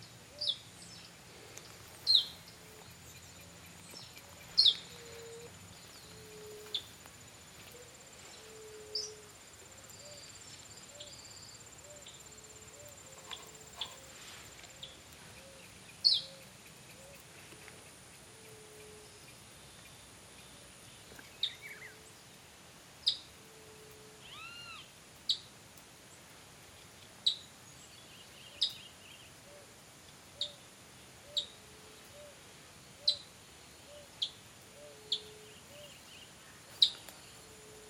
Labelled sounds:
Rufous-sided Crake (Laterallus melanophaius)
- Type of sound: alarm call
- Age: adult
- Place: Reserva do Setor Sítio de Recreio Caraíbas-Goiânia, Goiás, Brazil
- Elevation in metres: 750
- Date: 2023-01-11 9:47
- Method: in the hand
- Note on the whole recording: Somente depois percebi que o casal estava cuidando de 4 filhotes e a medida que eu me aproximava ao local eles ficavam dando esse pio de alerta